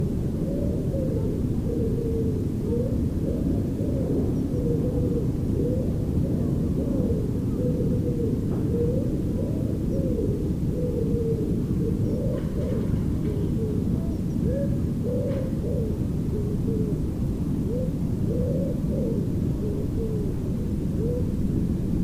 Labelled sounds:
Common Wood Pigeon (Columba palumbus)
- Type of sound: call
- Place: Roosendaal, Roosendaal, Noord-Brabant, Netherlands
- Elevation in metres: 10
- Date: 2020-08-14 20:10